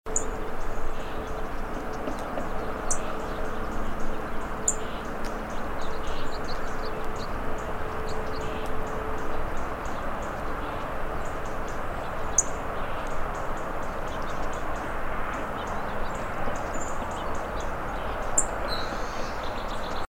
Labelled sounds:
Orange-crowned Warbler (Leiothlypis celata)
- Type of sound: call
- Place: Swan Lake, Victoria, Vancouver Island, BC, Canada
- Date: 2012-09-11 08:58